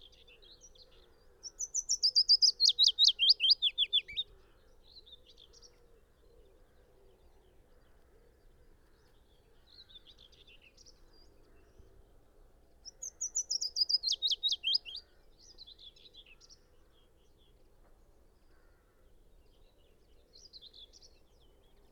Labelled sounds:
Willow Warbler (Phylloscopus trochilus)
- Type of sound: song